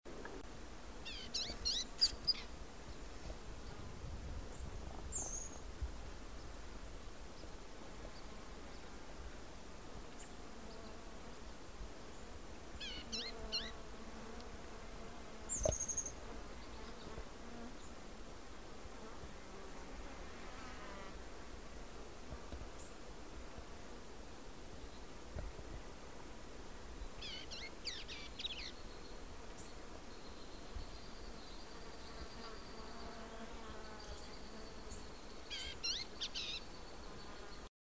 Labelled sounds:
Blue-grey Gnatcatcher (Polioptila caerulea)
- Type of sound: call, song
- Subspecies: amoenissima
- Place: La Corona Arriba, Sierra San Pedro Martir, Baja California, Mexico
- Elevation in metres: 2500
- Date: 2001-06-16
- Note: Is this a song? I don't understand this species. Also the high notes